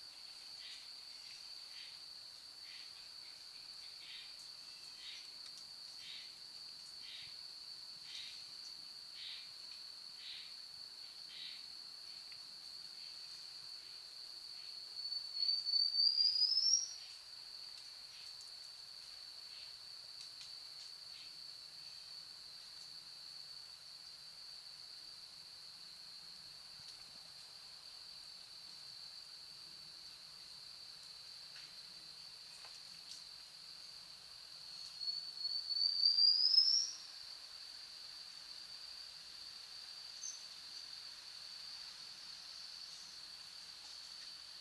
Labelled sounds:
Prairie Warbler (Setophaga discolor)
- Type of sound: song